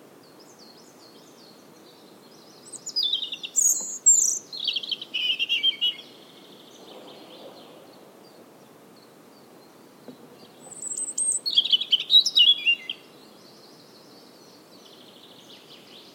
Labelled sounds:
European Robin (Erithacus rubecula)
- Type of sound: song